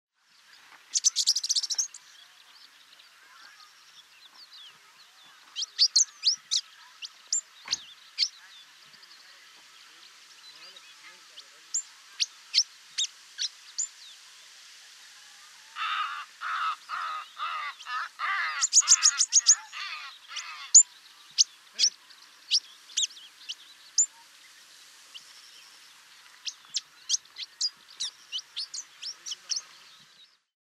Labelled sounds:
Pin-tailed Whydah (Vidua macroura)
- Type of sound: song
- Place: Debre Libanos area, Ethiopia
- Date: 2015-12-01 11:00